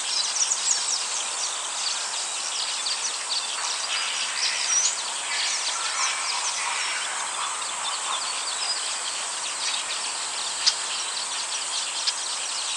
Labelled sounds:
Eastern Golden Weaver (Ploceus subaureus)